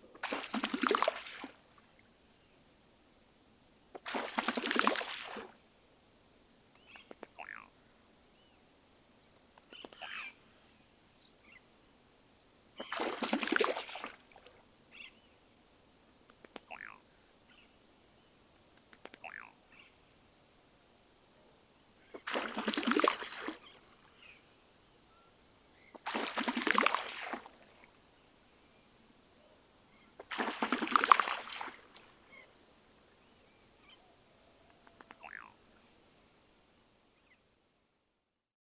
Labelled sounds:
Andean Duck (Oxyura ferruginea)
- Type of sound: song